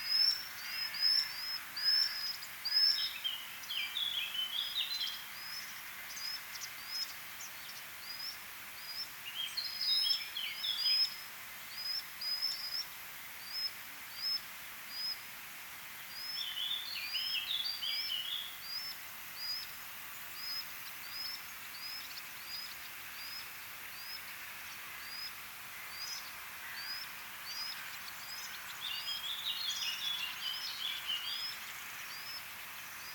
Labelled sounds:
Common Sandpiper (Actitis hypoleucos)